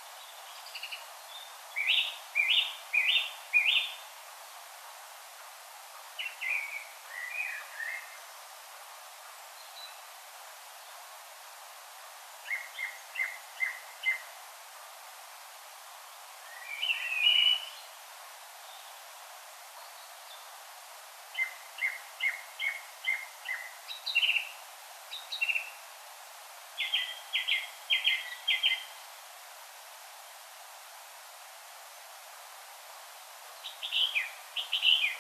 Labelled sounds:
Song Thrush (Turdus philomelos)
- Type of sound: song